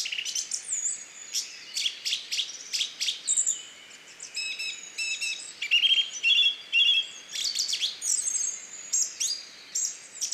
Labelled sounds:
Song Thrush (Turdus philomelos)
- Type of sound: song